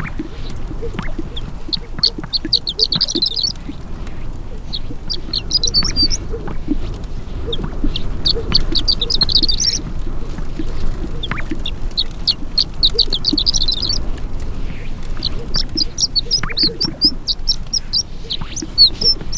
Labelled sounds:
Sage Grouse (Centrocercus urophasianus)
- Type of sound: song